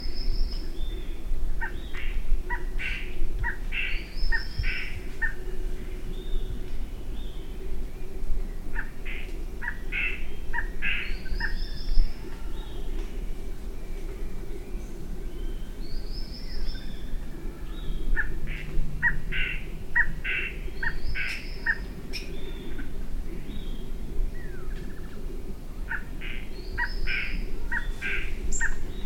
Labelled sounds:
Grey Antbird (Cercomacra cinerascens)
- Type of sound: song
- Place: Tapirapé Aquirí National Forest, Brazil
- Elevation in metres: 220
- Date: 2021-08-06 08:00